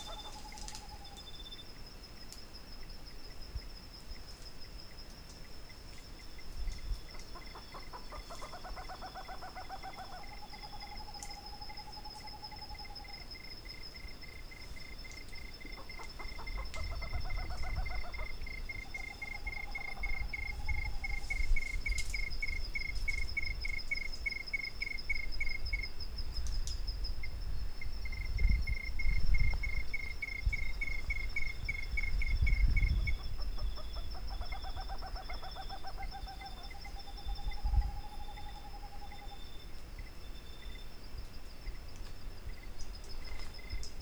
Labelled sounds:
Black-capped Screech Owl (Megascops atricapilla)
- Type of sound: duet